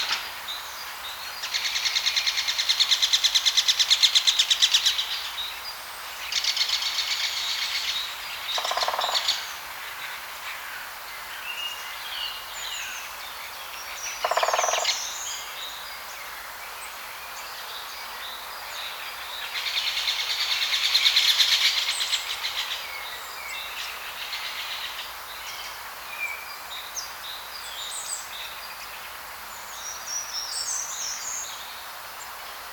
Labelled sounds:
Great Spotted Woodpecker (Dendrocopos major)
- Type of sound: call, drumming, flight call
- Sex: male
- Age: adult
- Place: Zagreb, City of Zagreb, Croatia
- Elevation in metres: 120
- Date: 2024-02-16 10:30